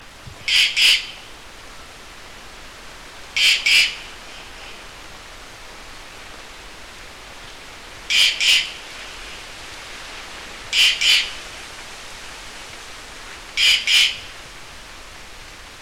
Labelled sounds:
Inca Jay (Cyanocorax yncas)
- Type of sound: call
- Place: San Isidro lodge, Napo, Ecuador
- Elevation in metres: 1800
- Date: 2006-02-13 16:00
- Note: ID certainty 100%. (Archiv. tape 191 side B track 18 seq. A)